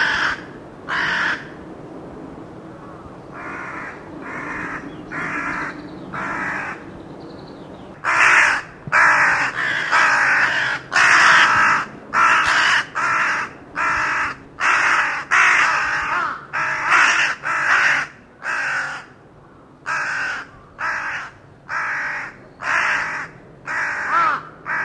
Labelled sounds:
Carrion Crow (Corvus corone)